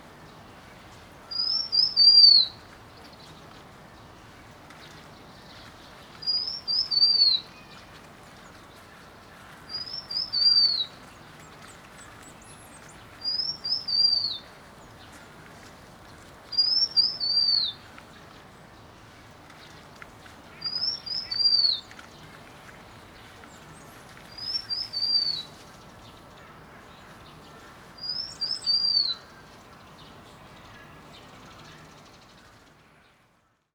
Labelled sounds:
Blue-winged Minla (Actinodura cyanouroptera)
- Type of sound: song